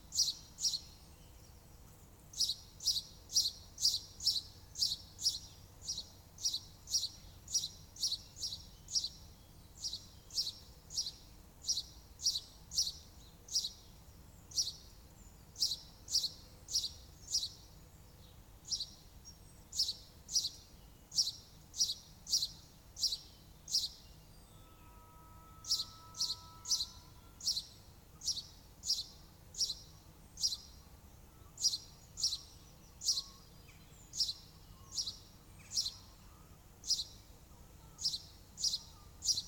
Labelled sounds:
House Sparrow (Passer domesticus)
- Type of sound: call
- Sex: male
- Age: adult
- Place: Puurs Hof Ten Berg (near Puurs-Sint-Amands), Antwerpen, Vlaams Gewest, Belgium
- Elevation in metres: 0
- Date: 2022-07-02 07:15
- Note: Singing from rooftop